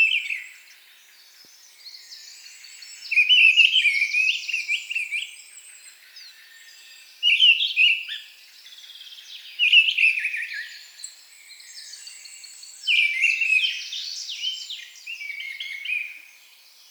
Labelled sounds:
Mistle Thrush (Turdus viscivorus)
- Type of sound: song